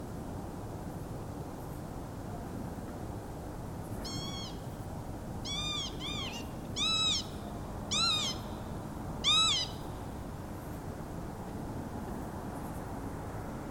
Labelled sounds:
Northern Lapwing (Vanellus vanellus)
- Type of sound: nocturnal flight call
- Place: Mouroux, Seine-et-Marne, Île-de-France, France
- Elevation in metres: 140
- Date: 2021-10-16 23:00